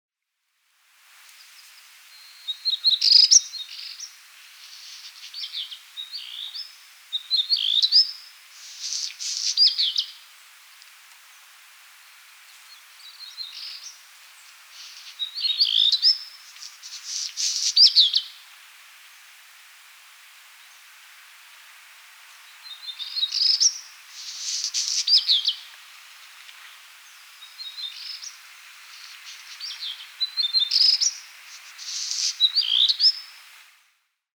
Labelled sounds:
Black Redstart (Phoenicurus ochruros)
- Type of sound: song
- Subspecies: phoenicuroides
- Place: Uryl, Altai, Kazakhstan
- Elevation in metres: 1145
- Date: 2013-07-05 09:15